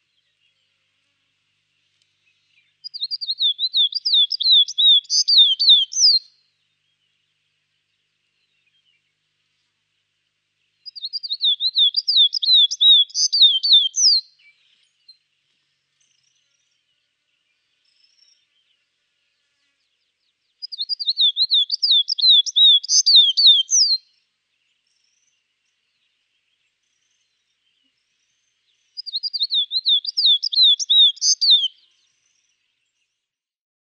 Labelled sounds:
Southern Grosbeak-Canary (Crithagra buchanani)
- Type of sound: song